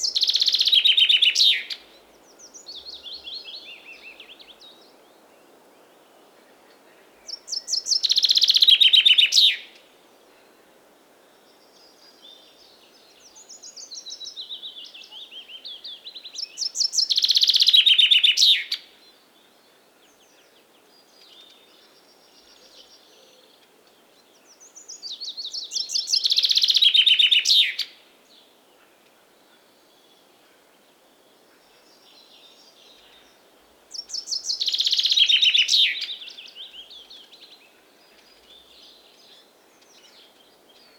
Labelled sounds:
Common Chaffinch (Fringilla coelebs)
- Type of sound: song